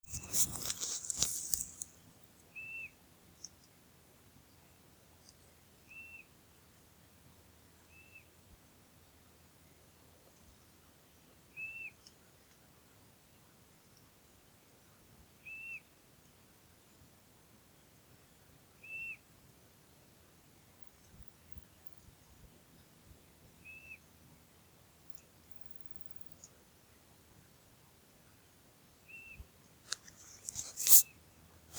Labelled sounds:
Streak-throated Bush Tyrant (Myiotheretes striaticollis)
- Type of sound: call
- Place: Puerta de Rayo, Subachoque, Cundinamarca, Colombia
- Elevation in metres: 3100
- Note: This bird is always perched on the canopy, spending some minutes in its vocalization